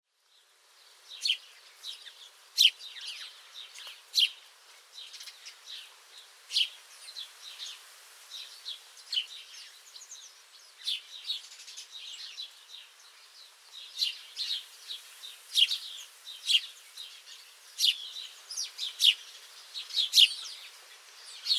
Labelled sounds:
House Sparrow (Passer domesticus)
- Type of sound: call
- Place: Camping Zonnewende Ouddorp (near Ouddorp), Goeree-Overflakkee, Zuid-Holland, Netherlands
- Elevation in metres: 0
- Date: 2019-08-01 08:00